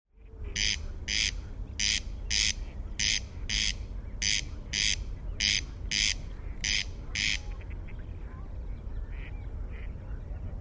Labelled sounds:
Corn Crake (Crex crex)
- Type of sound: song
- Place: Borgfelder Wümmewiesen, Bremen, Germany
- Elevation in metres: 0
- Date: 2017-06-05 22:10